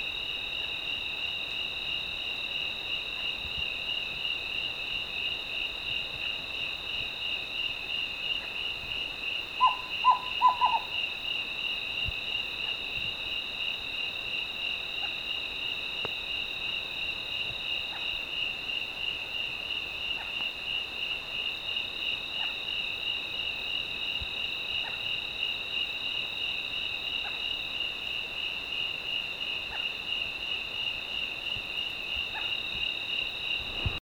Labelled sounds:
Western Screech Owl (Megascops kennicottii)
- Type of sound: song